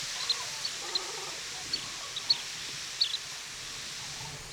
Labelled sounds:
Kentish Plover (Charadrius alexandrinus)
- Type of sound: flight call
- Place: Zereg, Khovd, Mongolia
- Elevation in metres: 1100
- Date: 2022-09-04 08:30